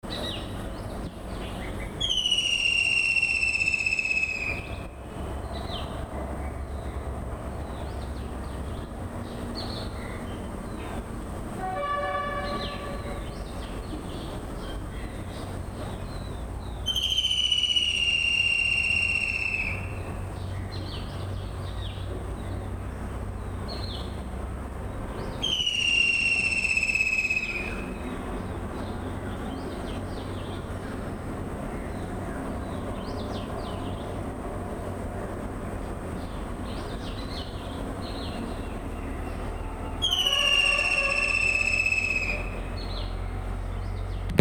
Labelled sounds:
White-throated Kingfisher (Halcyon smyrnensis)
- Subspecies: fusca
- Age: adult
- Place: Singinawa Jungle Lodge, Baihar, Balaghat, Madhya Pradesh, India
- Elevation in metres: 550
- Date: 2021-04-09 08:30
- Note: A solitary bird, perched atop a tall tree